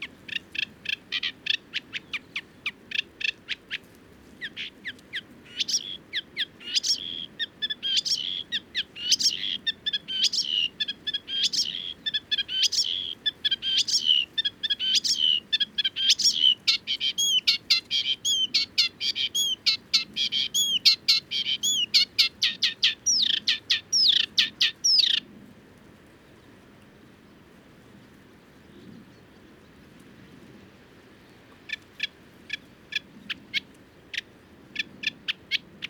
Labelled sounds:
Eurasian Reed Warbler (Acrocephalus scirpaceus)
- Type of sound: song